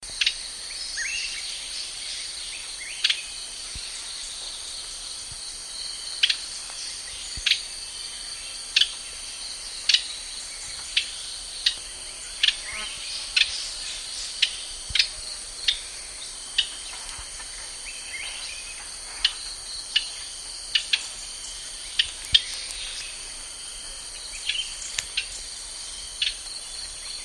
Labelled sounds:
Radde's Warbler (Phylloscopus schwarzi)
- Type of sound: call
- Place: Kaengkrachan National Park, Thailand
- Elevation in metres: 150
- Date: 2016-12-13 08:00